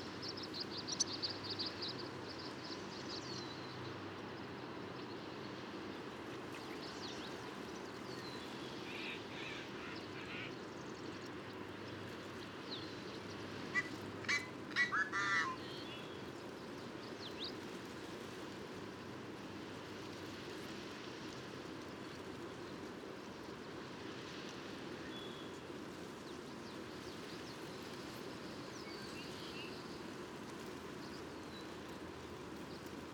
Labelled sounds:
Yellow-headed Blackbird (Xanthocephalus xanthocephalus)